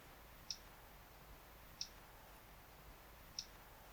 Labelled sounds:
Red-breasted Flycatcher (Ficedula parva)
- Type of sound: call
- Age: adult
- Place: Arrondissement de Brest (near Ushant), Finistere, Brittany, France
- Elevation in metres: 20
- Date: 2021-10-24 13:40